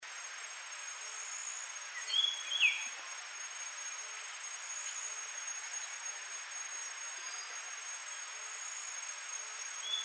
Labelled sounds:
Stuhlmann's Starling (Poeoptera stuhlmanni)
- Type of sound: call, song
- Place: Buhoma, Bwindi Impenetrable Forest, Uganda
- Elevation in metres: 1500
- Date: 2015-03-01 17:00
- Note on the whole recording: Habitat: secondary evergreen forest, garden